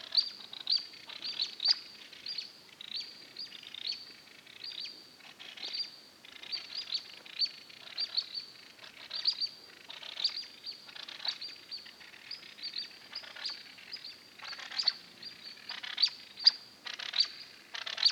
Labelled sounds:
Black-fronted Dotterel (Elseyornis melanops)
- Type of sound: call